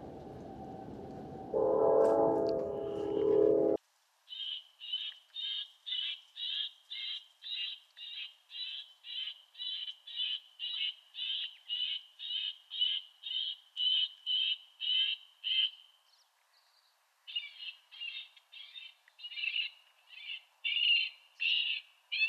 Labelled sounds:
Loggerhead Shrike (Lanius ludovicianus)